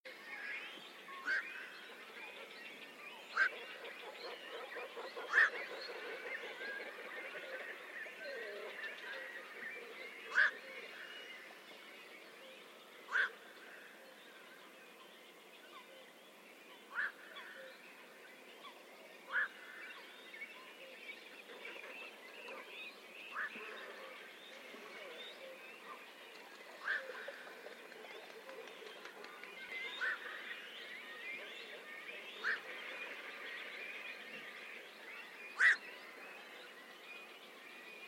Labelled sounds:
Black-crowned Night Heron (Nycticorax nycticorax)
- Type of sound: flight call
- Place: Hensies, Hainaut, Région wallonne, Belgium
- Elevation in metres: 10
- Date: 2014-04-24 21:15
- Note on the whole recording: In background call of young cormorant on nest & Ardeidea. Telinga PRO 5 PIP